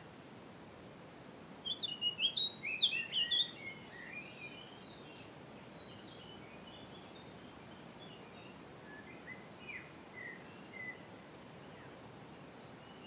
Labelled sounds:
Eurasian Golden Oriole (Oriolus oriolus)
- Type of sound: song